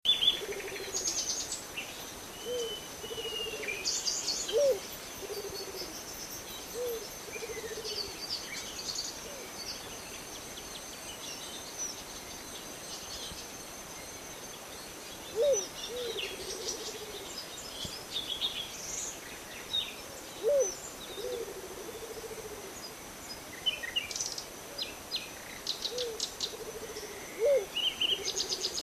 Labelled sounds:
Mourning Collared Dove (Streptopelia decipiens)
- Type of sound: song
- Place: Amboseli National Park, Kenya
- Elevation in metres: 1150
- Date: 2011-02-20